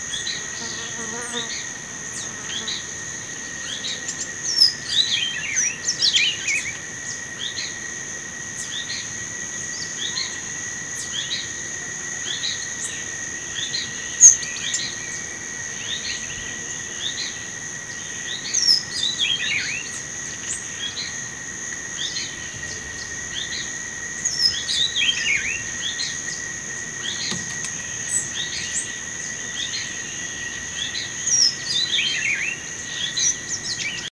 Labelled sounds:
Buff-throated Saltator (Saltator maximus)